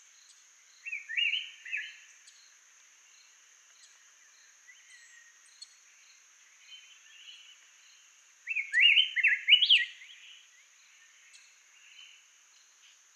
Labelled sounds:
Yellow Grosbeak (Pheucticus chrysopeplus)
- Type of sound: song